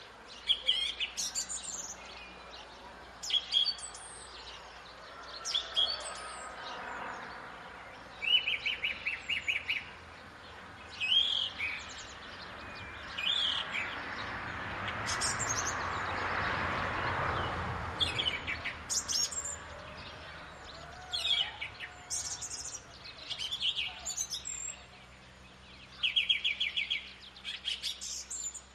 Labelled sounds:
Song Thrush (Turdus philomelos)
- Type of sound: song